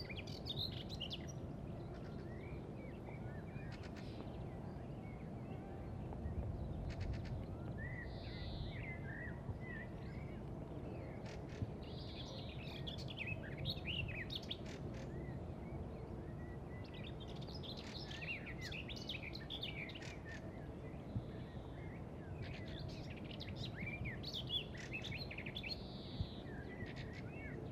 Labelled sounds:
Garden Warbler (Sylvia borin)
- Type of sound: song